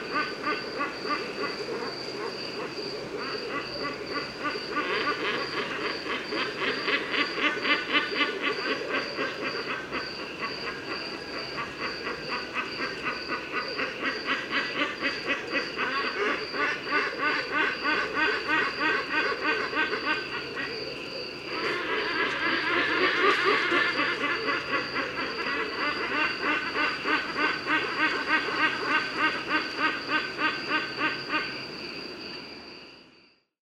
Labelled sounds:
Silvery-cheeked Hornbill (Bycanistes brevis)
- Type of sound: call